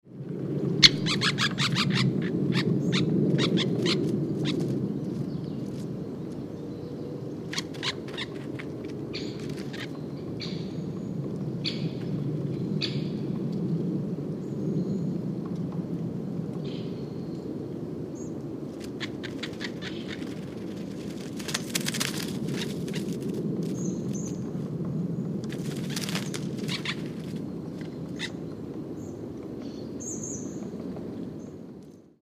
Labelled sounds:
Great Spotted Woodpecker (Dendrocopos major)
- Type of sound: call
- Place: Viernheimer Heide, Germany
- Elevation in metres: 98
- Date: 2010-08-22 09:30